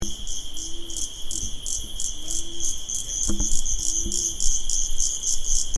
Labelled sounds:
Band-tailed Pigeon (Patagioenas fasciata)
- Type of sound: song
- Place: Andes, Heliconia, Antioquia, Colombia
- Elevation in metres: 1900
- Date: 2017-07-02 08:30
- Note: Same male as XC494321. Five minutes later